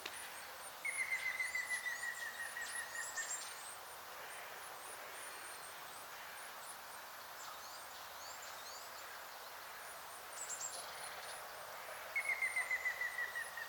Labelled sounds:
Grey-headed Woodpecker (Picus canus)
- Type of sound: song
- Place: Zagreb, City of Zagreb, Croatia
- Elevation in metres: 120
- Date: 2022-03-18 11:30